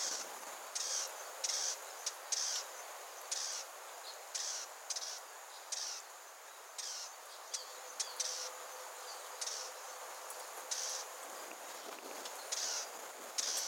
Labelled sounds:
Arabian Warbler (Curruca leucomelaena)
- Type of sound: call